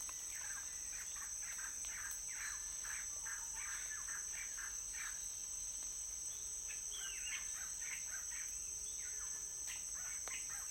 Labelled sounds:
Jet Antbird (Cercomacra nigricans)
- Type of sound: song
- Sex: female, male
- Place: Old Gamboa Road, Panama Province, Panama
- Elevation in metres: 80
- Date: 2021-06-18 07:30
- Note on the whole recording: Silent until playback was used. Male got very defensive and female followed along. In bamboo thickets about 3 meters off the ground